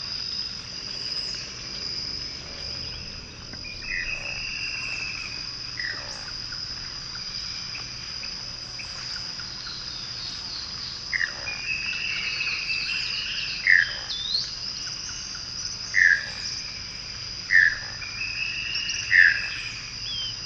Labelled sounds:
Channel-billed Toucan (Ramphastos vitellinus)
- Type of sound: call